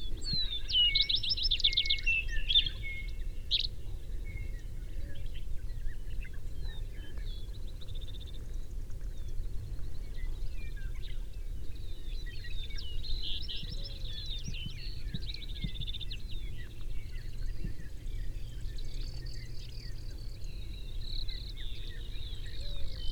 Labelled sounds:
Brewer's Sparrow (Spizella breweri)